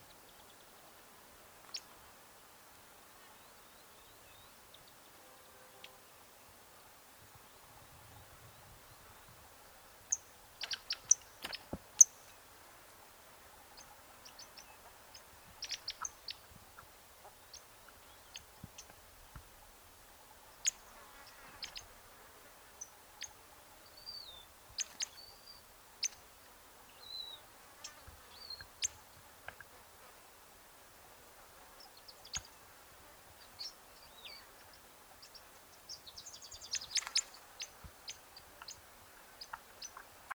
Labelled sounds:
Black-cheeked Waxbill (Brunhilda charmosyna)
- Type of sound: call